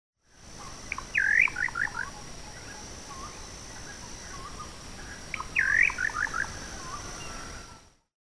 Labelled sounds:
Little Nightjar (Setopagis parvula)
- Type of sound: Song
- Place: Araçás, Bahia., Brazil
- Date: 2006-02-02 4:30